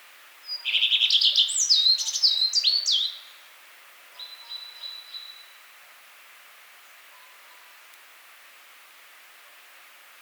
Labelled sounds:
Common Redstart (Phoenicurus phoenicurus)
- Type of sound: song